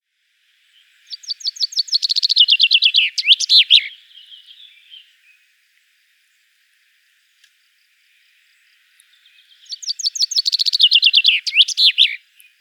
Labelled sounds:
Common Chaffinch (Fringilla coelebs)
- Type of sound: song
- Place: Oberaschau, Oberwang, Austria
- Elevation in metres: 630
- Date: 2012-05-19
- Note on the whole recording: in trees nearby a farm in the mid of meadows